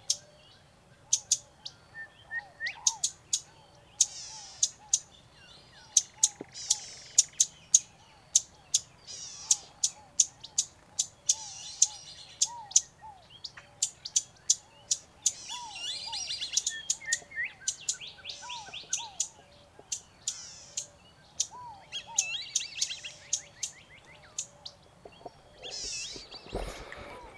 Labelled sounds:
Banded Wren (Thryophilus pleurostictus)